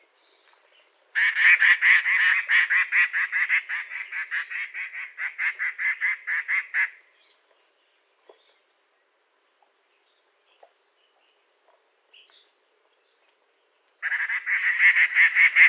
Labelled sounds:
Grey Treepie (Dendrocitta formosae)
- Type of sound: call
- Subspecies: sinica
- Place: Pak Sha O, Sai Kung District, New Territories, Hong Kong, China
- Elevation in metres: 70
- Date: 2014-12-07 08:00
- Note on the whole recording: Evergreen secondary broadleaf forest. Normalised, 8dB NR, 24dB HP 500Hz